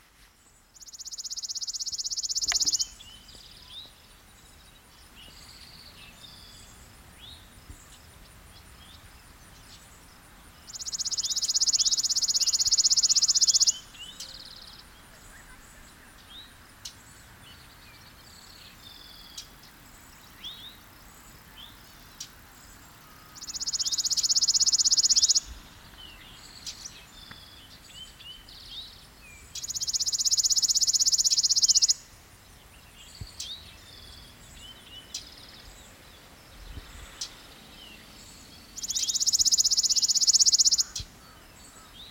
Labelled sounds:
Chipping Sparrow (Spizella passerina)
- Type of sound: song
- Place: Sandy Hook, Monmouth Co., NJ, United States
- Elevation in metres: 0
- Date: 2020-07-24 08:00
- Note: Barrier Island